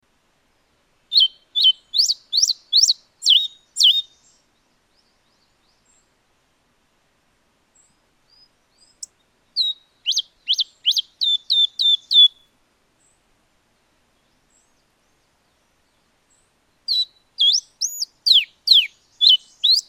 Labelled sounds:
White-rimmed Brushfinch (Atlapetes leucopis)
- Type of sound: song
- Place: Santa Barbara, Sucumbios, Ecuador
- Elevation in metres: 2700
- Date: 2011-09-01 06:00
- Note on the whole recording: natural vocalization; song at dawn from a bird singing from the top of a tall, exposed tree. This was one of five birds within earshot singing this song at dawn